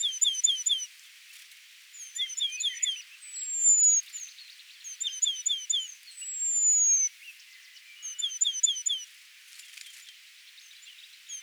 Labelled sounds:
Eurasian Penduline Tit (Remiz pendulinus)
- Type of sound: song